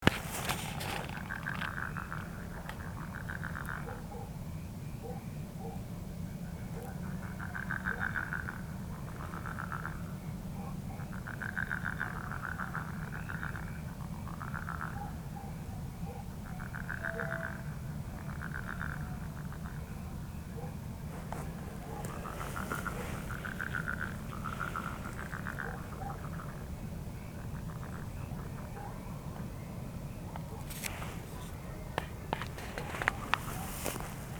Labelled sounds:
Dark-Spotted Frog (Pelophylax nigromaculatus)
- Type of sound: advertisement call
- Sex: male
- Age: adult
- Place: Sibirtsevo, Chernigovskiy rayon, Primorskiy kray, Russian Federation
- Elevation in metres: 70
- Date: 2015-05-16 09:30